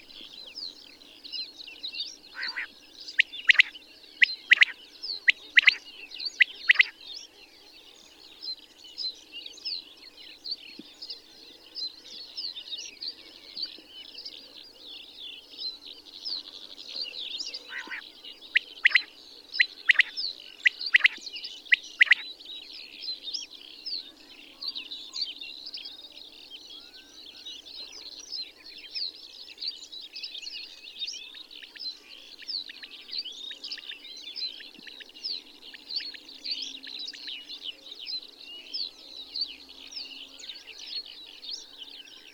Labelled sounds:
Common Quail (Coturnix coturnix)
- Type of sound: song